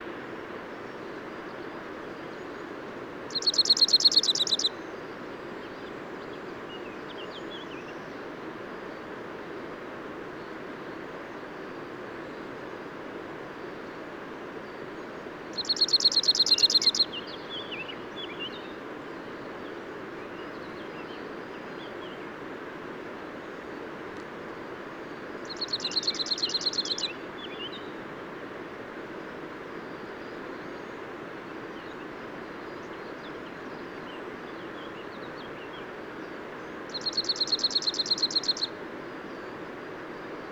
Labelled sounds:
Cirl Bunting (Emberiza cirlus)
- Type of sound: song
- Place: Vivario, Haute-Corse, Corsica, France
- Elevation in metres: 1100
- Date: 2014-04-25 08:00
- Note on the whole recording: This is likely the same bird (at least singing from exactly the same spot but ~ 20 minutes earlier) as recording XC396196 which shows a different song type. Airplane and running water in background